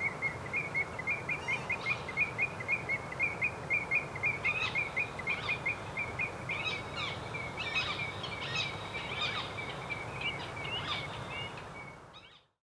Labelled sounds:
Common Redshank (Tringa totanus)